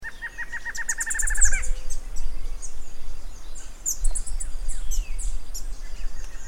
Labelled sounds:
Yellow-backed Tanager (Hemithraupis flavicollis)
- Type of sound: call
- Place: Reserva Ecológica de Guapi Açu (REGUA), RJ, Brazil
- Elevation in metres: 30
- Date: 2014-08-18 10:25
- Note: Flight calls between birds receding from Yellow trail in secondary forest